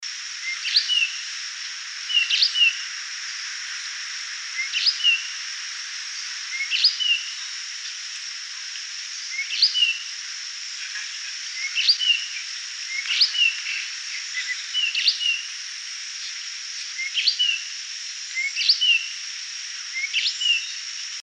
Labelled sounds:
Brown Bullfinch (Pyrrhula nipalensis)
- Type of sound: call
- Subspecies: waterstradti
- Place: High Pines garden, Fraser's Hill, Pahang, Malaysia
- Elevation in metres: 1300
- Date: 1987-02-03 16:00
- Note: Same bird as XC620065